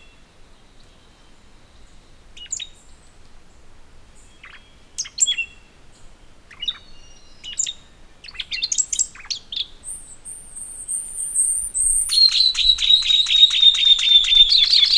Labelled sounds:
Large-footed Finch (Pezopetes capitalis)